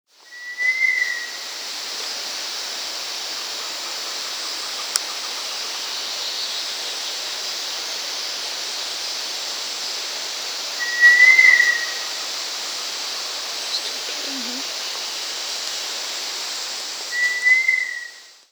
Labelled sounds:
Little Tinamou (Crypturellus soui)
- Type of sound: song
- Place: Esquipulas, Quepos. Puntarenas, Costa Rica
- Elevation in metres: 260
- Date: 2016-08-20 7:30
- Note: Bird calling naturally, approx 5-6 meters away from me. Esquipulas, Costa Rica. Johan Chaves 2016